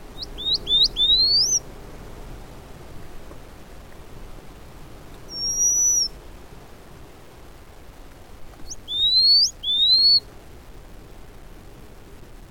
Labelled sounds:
Short-clawed Lark (Certhilauda chuana)
- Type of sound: song